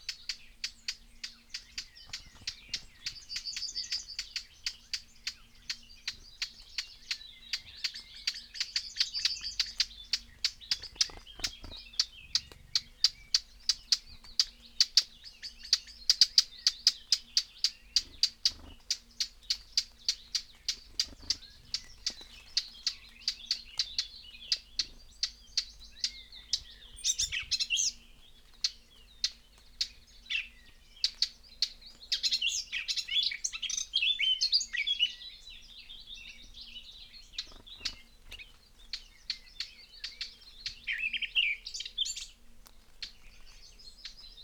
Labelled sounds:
Eurasian Blackcap (Sylvia atricapilla)